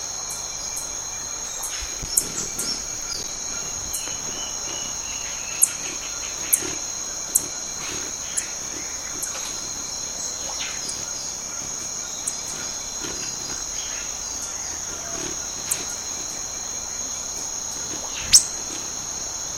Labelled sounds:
White-necked Jacobin (Florisuga mellivora)
- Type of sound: call
- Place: Cordillera Escalera, Koepcke's Hermit feeding station, San Martin, Peru
- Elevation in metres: 750
- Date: 2014-05-20 10:30